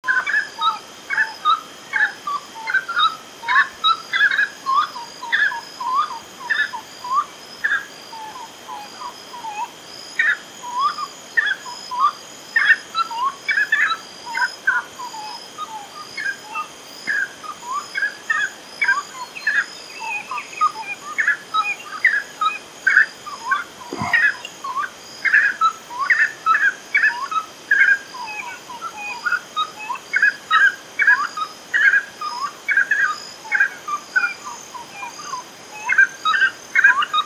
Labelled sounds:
Grey-cowled Wood Rail (Aramides cajaneus)
- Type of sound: song
- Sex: female, male
- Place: Santa Rita do Novo Destino, Goiás, Chácara Jayrson, Brazil
- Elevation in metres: 500
- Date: 2017-09-07 17:40